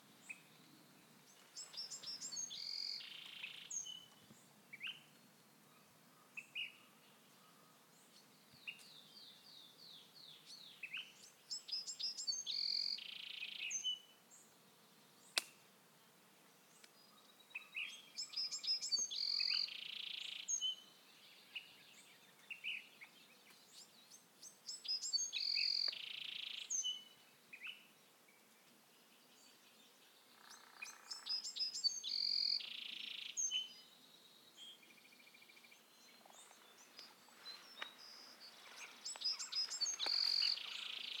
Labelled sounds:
Bewick's Wren (Thryomanes bewickii)
- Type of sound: song
- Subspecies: eremophilus
- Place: Bill Williams River NWR, Arizona, United States
- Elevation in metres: 150
- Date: 2014-03-20 09:30
- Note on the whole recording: Natural intervals; some handling noise